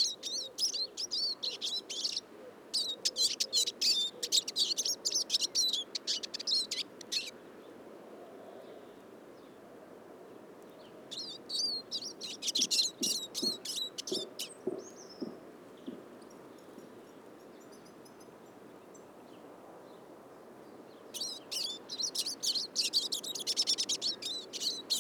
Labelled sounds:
Eurasian Siskin (Spinus spinus)
- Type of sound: song